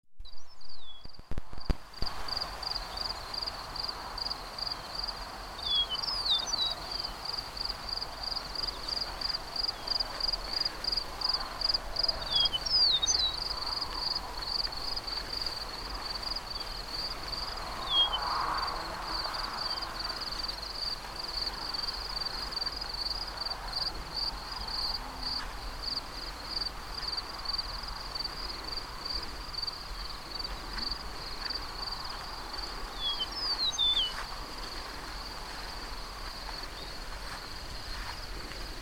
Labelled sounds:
Eastern Meadowlark (Sturnella magna)
- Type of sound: song
- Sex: male
- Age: adult
- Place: Southwick, Hampden County, Massachusetts, United States
- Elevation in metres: 80
- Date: 2021-06-03 19:30
- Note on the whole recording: Bird singing from top of 3m bush about 30m distant. Warm, cloudy evening with crickets singing too